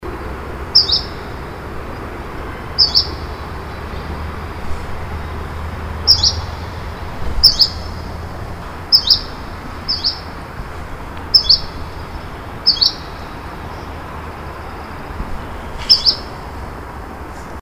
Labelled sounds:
Hume's Leaf Warbler (Phylloscopus humei)
- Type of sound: call
- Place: Palazzolo sull'Oglio, Provincia di Brescia, Lombardia, Italy
- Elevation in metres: 160
- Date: 2010-03-01 09:00